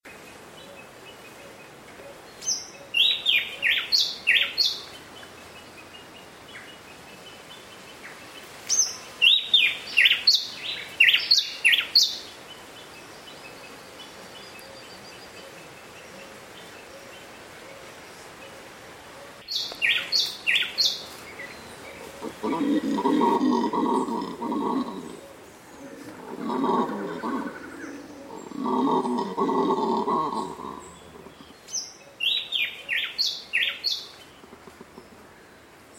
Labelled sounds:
Buff-breasted Wren (Cantorchilus leucotis)
- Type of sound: song
- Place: Los Llanos, Apure, Venezuela
- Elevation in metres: 90
- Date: 2010-12-19 00:00